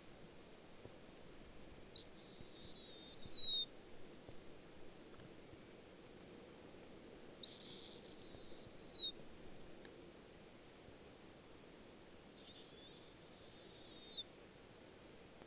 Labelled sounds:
Snowy Owl (Bubo scandiacus)